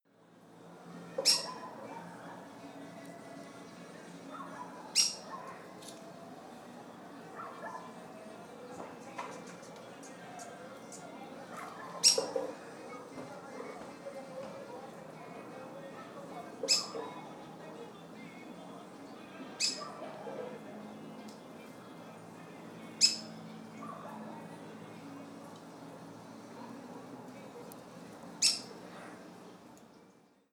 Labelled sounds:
Squirrel Cuckoo (Piaya cayana)
- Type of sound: call
- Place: Santa María Ahuacatitlán, Cuernavaca, Morelos, Mexico
- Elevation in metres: 2000
- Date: 2016-12-28 11:30
- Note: Individual bird calling from a Magnolia sp. tree. Garden in suburbial neighborhood. 10 m above the ground, 2 m near canopy. Non filter has had applied